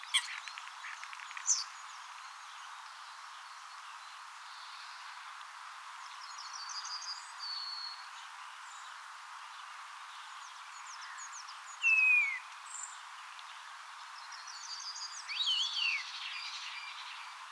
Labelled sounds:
Common Starling (Sturnus vulgaris)
- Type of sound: song